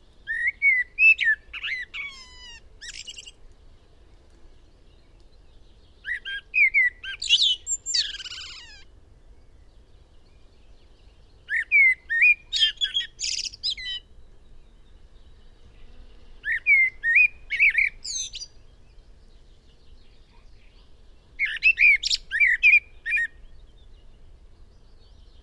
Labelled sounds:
Common Blackbird (Turdus merula)
- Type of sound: song